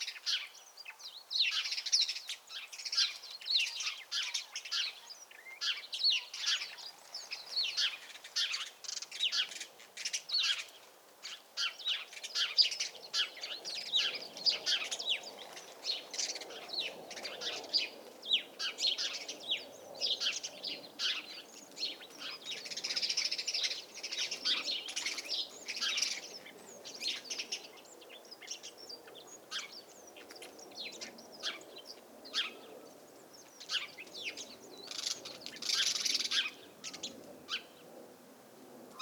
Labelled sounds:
House Sparrow (Passer domesticus)
- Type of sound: song